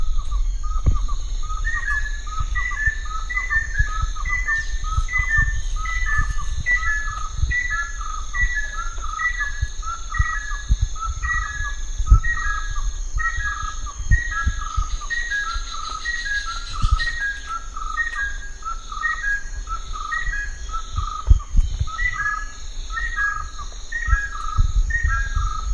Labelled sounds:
Chestnut-headed Crake (Rufirallus castaneiceps)
- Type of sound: duet, song
- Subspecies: coccineipes
- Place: near Imazita, Amazonas, Peru
- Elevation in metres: 200
- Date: 2006-09-20 07:00
- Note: Duet, birds not seen. No clue what the harsh rattle is